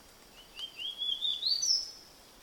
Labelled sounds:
Golden-crowned Warbler (Basileuterus culicivorus)
- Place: TCU Research Station, Costa Rica
- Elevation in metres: 650
- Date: 2011-05-23 06:30